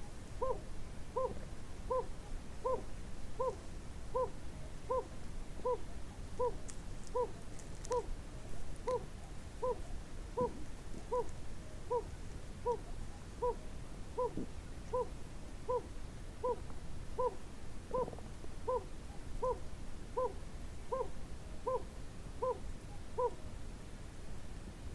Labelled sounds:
Pallid Scops Owl (Otus brucei)
- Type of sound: call